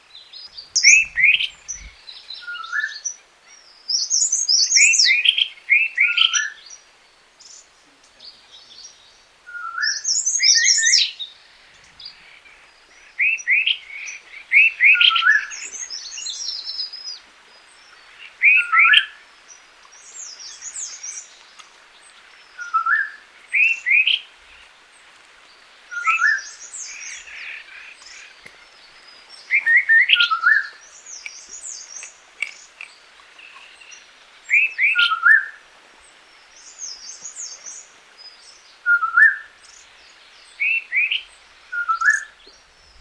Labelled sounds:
Streak-breasted Scimitar Babbler (Pomatorhinus ruficollis)
- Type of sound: call, song
- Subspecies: eidos
- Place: Longcanggou, Yingjing, Sichuan, China
- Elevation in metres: 1800
- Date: 2015-06-10 14:30